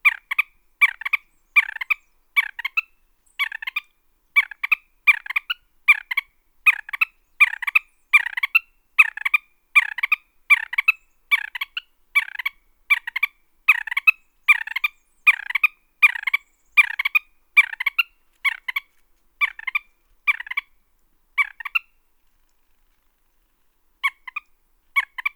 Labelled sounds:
Junin Tapaculo (Scytalopus gettyae)
- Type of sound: call